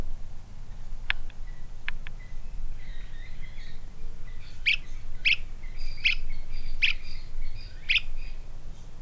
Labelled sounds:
Nutting's Flycatcher (Myiarchus nuttingi)
- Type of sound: alarm call, call
- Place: Truth or Consequences, Sierra County, New Mexico, United States
- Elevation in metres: 1300
- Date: 2023-12-09 08:30